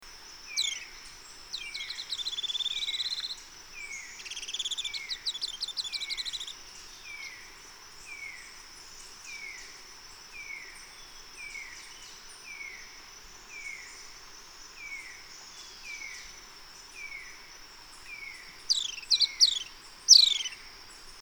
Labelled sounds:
Foothill Elaenia (Myiopagis olallai)
- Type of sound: call, song
- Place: Wildsumaco, 5km NW Guagua Sumaco, Napo, Ecuador
- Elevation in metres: 1450
- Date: 2011-01-27 16:30
- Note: natural vocalization; from a bird that was part of a very large mixed flock